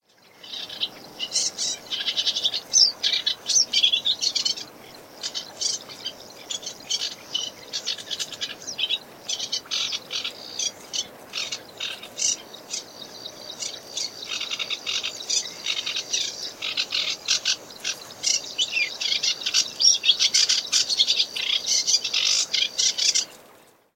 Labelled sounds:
Sedge Warbler (Acrocephalus schoenobaenus)
- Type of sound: song
- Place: Jahara pool reserve, Kuwait
- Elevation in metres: 0
- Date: 2011-05-26 07:00